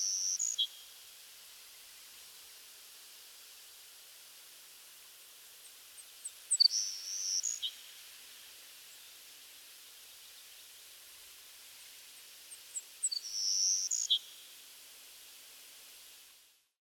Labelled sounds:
Savannah Sparrow (Passerculus sandwichensis)
- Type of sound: song